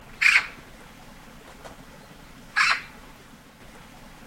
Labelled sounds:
Eurasian Magpie (Pica pica)
- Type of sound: call
- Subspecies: pica
- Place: Saarenkylä, Muurame, Central Finland, Finland
- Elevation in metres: 80
- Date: 2007-04-07 07:00